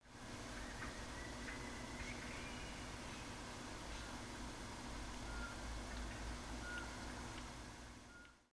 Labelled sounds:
Eurasian Pygmy Owl (Glaucidium passerinum)
- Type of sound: call, song, Female scale, male hooting
- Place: Dresden, Sachsen, Germany
- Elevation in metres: 260
- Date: 2022-08-12 04:54